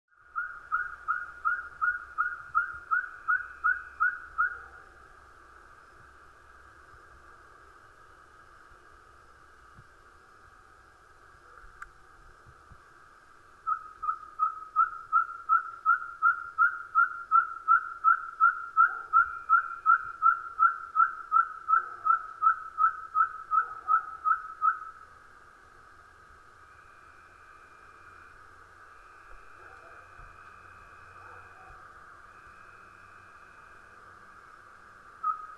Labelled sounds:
Ferruginous Pygmy Owl (Glaucidium brasilianum)
- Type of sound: song
- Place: Mejicanos, San Salvador, San Salvador, El Salvador
- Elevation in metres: 750
- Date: 2013-05-08 11:00